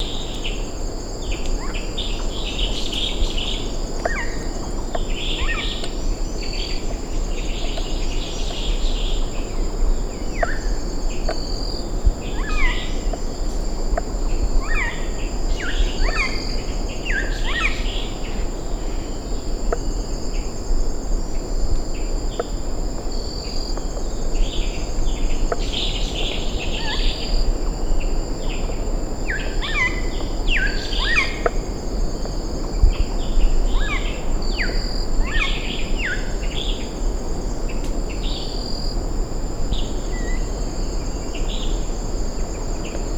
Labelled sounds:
Greater Vasa Parrot (Coracopsis vasa)
- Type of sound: call
- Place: Bobangira Forest, Madagascar
- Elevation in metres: 3
- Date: 2020-10-27 17:30